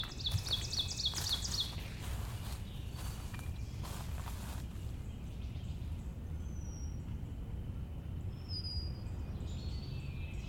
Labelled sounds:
Ovenbird (Seiurus aurocapilla)
- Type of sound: song
- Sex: male
- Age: adult
- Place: Burlington, Boone County, Kentucky, United States
- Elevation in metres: 200
- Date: 2020-04-28 10:00